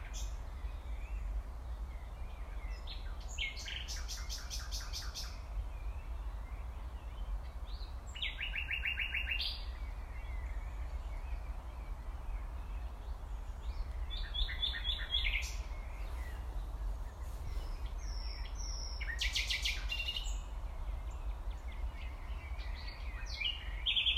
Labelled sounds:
Common Nightingale (Luscinia megarhynchos)
- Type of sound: song